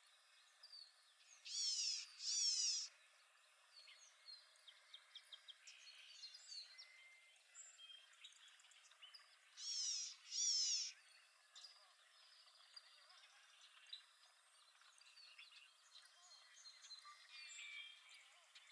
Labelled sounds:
California Gnatcatcher (Polioptila californica)
- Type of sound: call